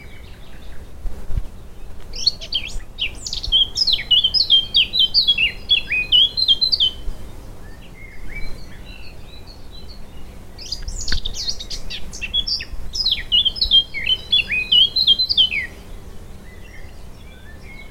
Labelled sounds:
Eurasian Blackcap (Sylvia atricapilla)
- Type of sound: song
- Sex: male
- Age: adult
- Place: Gyulakeszi, Tapolca District, Veszprém, Hungary
- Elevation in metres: 300
- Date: 2019-04-30 08:30